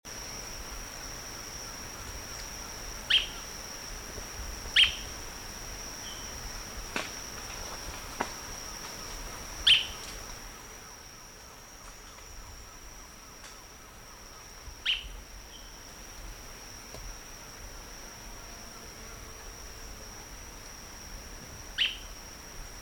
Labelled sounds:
Black-headed Antbird (Percnostola rufifrons)
- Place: PNN Chiribiquete, cuñaré, Colombia
- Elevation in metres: 350
- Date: 2000-01-11